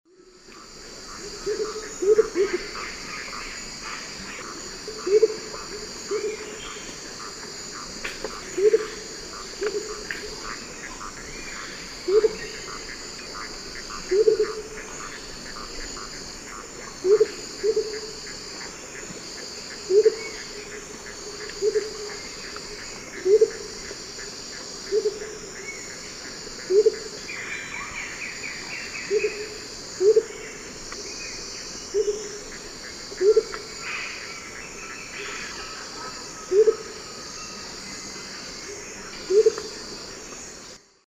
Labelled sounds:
Amazonian Motmot (Momotus momota)
- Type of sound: song
- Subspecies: microstephanus
- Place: Sucumbíos: 'Sacha Lodge', n bank Río Napo, Ecuador
- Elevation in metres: 220